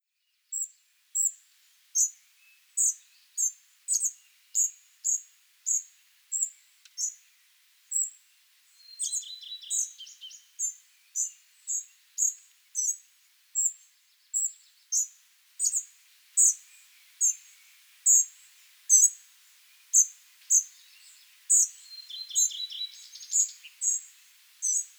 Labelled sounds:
Spotted Flycatcher (Muscicapa striata)
- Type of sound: song
- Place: Tartu, Tartu City, Tartu maakond, Estonia
- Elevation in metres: 70
- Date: 2021-06-11 04:00